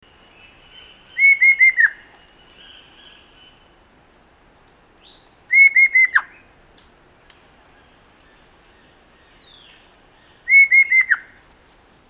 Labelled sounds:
Masked Antpitta (Hylopezus auricularis)
- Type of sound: call
- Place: Puerto Hamburgo, Riberalta, Beni, Bolivia
- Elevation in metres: 130
- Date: 2013-08-29 12:20
- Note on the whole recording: natural vocalization; calls from a bird moving on the ground in dense secondary forest with lots of vines and heliconias in the understory. Different individual than in XC14676, XC146787 or XC146788